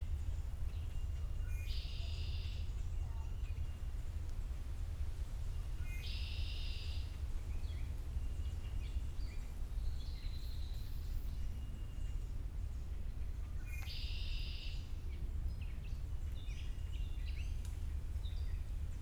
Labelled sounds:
Red-winged Blackbird (Agelaius phoeniceus)
- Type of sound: song
- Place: Oyster Bay, Nassau, New York, United States
- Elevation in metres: 10
- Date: 2013-06-28 17:30